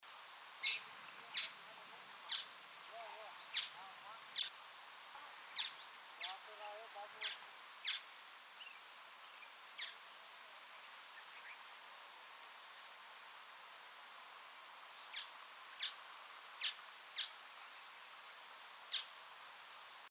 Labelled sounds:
Rüppell's Weaver (Ploceus galbula)
- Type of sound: call
- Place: Dahna Falls مطعم ومنتجع واجهة تنومة (near Tanomah), Tanomah, Aseer Province, Saudi Arabia
- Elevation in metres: 2200
- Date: 2021-12-03 09:02